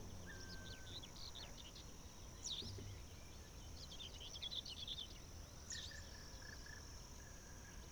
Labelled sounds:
Black Woodpecker (Dryocopus martius)
- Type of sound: call, song
- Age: adult
- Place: Parcours pédagogique "A la découverte des zones humides" (near Andryes), Yonne, Bourgogne-Franche-Comté, France
- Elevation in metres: 160
- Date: 2021-06-16 08:20